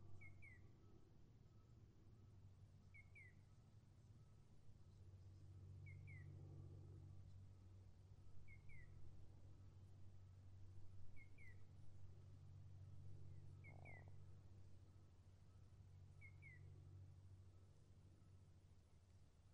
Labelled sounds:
Bolivian Antpitta (Grallaria cochabambae)
- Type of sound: call